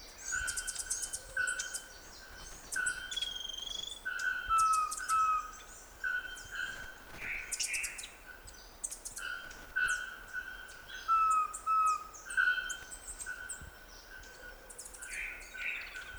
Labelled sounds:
East Brazilian Pygmy Owl (Glaucidium minutissimum)
- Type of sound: call